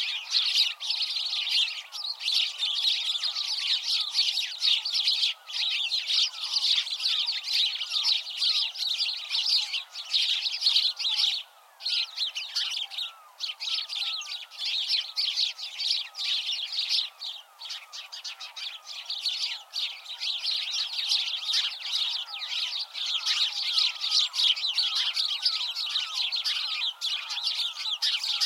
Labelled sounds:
House Sparrow (Passer domesticus)